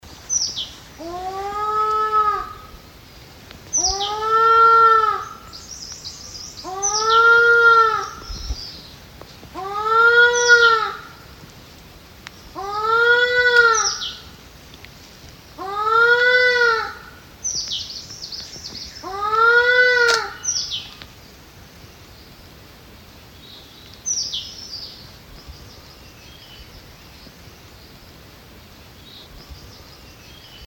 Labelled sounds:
Temminck's Tragopan (Tragopan temminckii)
- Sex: male
- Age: adult
- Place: Wamrong, Trashigang, Bhutan
- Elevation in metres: 2300
- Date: 2020-05-10 06:30